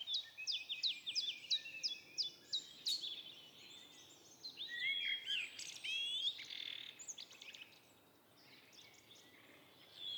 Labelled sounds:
Common Blackbird (Turdus merula)
- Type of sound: song